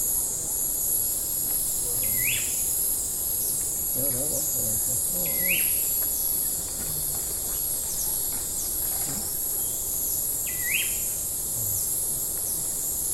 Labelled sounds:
Black-striped Woodcreeper (Xiphorhynchus lachrymosus)
- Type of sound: call
- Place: Silanche reserve, Pichincha, Ecuador
- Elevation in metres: 260
- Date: 2014-02-26 10:00